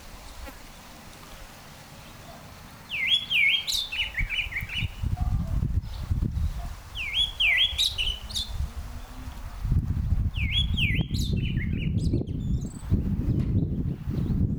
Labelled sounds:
Karoo Thrush (Turdus smithi)
- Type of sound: song